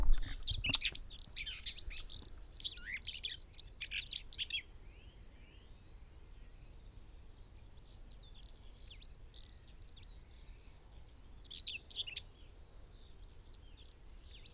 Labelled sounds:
Common Whitethroat (Curruca communis)
- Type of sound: song
- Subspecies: communis
- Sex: male
- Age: adult
- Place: Great Britain (near Helperthorpe), North Yorkshire, England, United Kingdom
- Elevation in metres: 80
- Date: 2021-05-13 07:27
- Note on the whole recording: Whitethroat song ... dpa 4060s in a parabolic to MixPre3 ... background noise